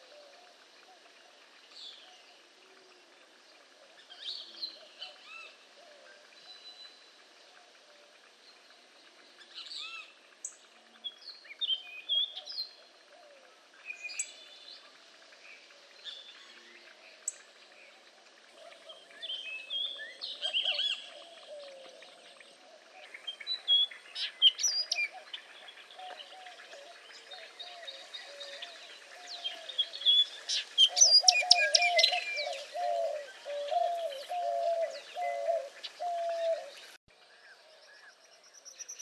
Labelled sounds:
Orchard Oriole (Icterus spurius)
- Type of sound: song